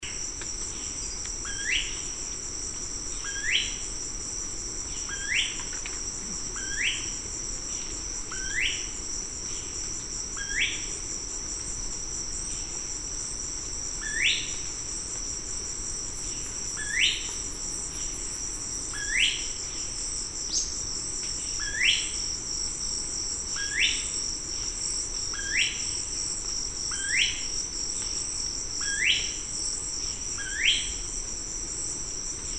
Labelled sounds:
Blue-backed Manakin (Chiroxiphia pareola)
- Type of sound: call
- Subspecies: regina
- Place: Parque Nacional da Amazônia, Brazil
- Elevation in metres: 90
- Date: 2000-11-24 11:08